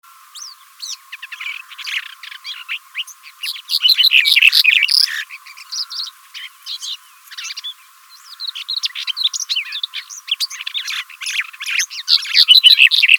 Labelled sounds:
Red-headed Bunting (Emberiza bruniceps)
- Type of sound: song
- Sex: male
- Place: Kazminwody, Saryagash District, South Kazakhstan, Kazakhstan
- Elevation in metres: 360
- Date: 2014-05-13 05:00